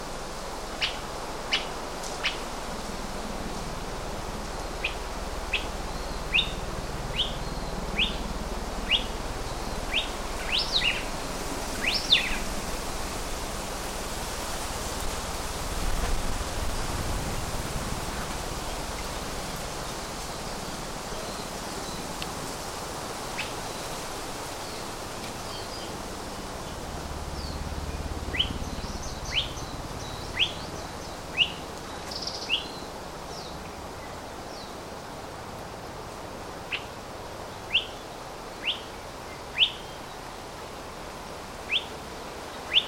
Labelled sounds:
Hawaii Elepaio (Chasiempis sandwichensis)
- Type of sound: alarm call, song
- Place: Kipuka Ki, Mauna Loa rd, Hawaii (Big island), United States
- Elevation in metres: 1300
- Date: 2017-08-13 12:50
- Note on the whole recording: A highly Elepaio (Chasiempis sandwichensis) like bird clearly seen and the sound most likely came from that bird, but it seemingly had somewhat less white spots in the plumage than expected. Don't know what to make of that (some authorities subdivide the Elepaios on the Big island into two subspecies). Sony PCM-M10 internal microphones with Reinhardt windscreen